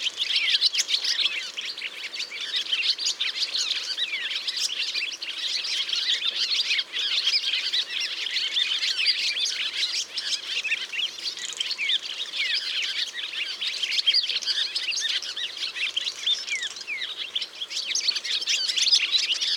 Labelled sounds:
Barn Swallow (Hirundo rustica)